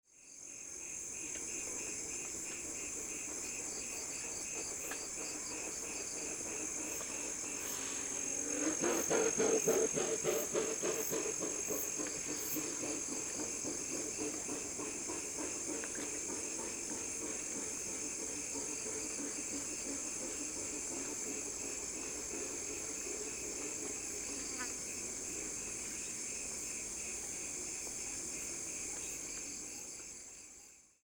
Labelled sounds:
Blyth's Hornbill (Rhyticeros plicatus)
- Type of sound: wingbeats
- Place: Lolobata National Park, Binagara Halmahera, Indonesia
- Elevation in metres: 190
- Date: 2015-01-02 17:06